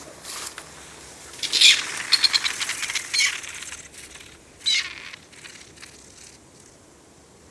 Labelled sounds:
Grey Partridge (Perdix perdix)
- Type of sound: alarm call, flight call
- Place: Saint-Hilarion, Yvelines, Île-de-France, France
- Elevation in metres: 170
- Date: 2020-01-16 16:30
- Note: Take off calls and wing sounds